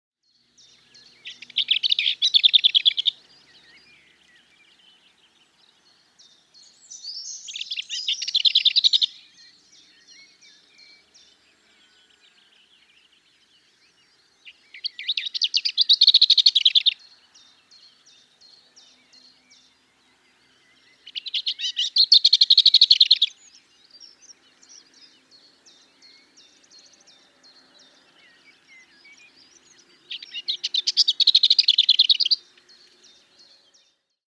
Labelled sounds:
Lesser Whitethroat (Curruca curruca)
- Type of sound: song, subsong
- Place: Le Dévoluy, Hautes-Alpes, Provence-Alpes-Côte d'Azur, France
- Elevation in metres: 1000
- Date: 2011-05-17